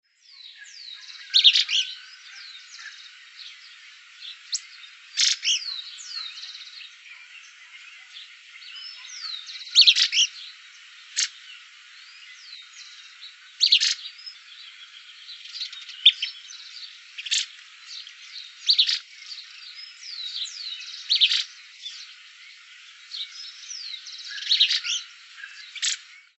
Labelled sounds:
Small-billed Elaenia (Elaenia parvirostris)
- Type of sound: song
- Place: General Lavalle, Buenos Aires, Argentina
- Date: 1998-10-17